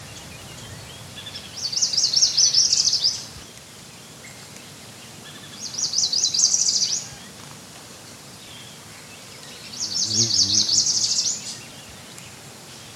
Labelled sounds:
Tropical Parula (Setophaga pitiayumi)
- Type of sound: song
- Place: Playa de Oro Road, Colima, Mexico
- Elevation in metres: 0
- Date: 2002-03-28 11:00
- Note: ID certainty 80%. (Archiv. tape 143 side B track 5 seq. A)